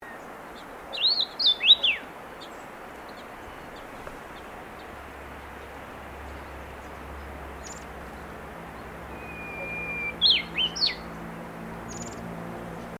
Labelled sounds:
Brown-flanked Bush Warbler (Horornis fortipes)
- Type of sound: song
- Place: Dirang, Arunachal Pradesh, India
- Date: 2009-02-12